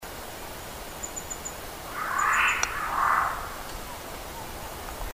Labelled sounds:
Growling Riflebird (Ptiloris intercedens)
- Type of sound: song
- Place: Varirata National Park, National Capital District, Papua New Guinea
- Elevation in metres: 700
- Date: 2009-07-01 10:00
- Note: This is GROWLING RIFLEBIRD (also known as Eastern Riflebird)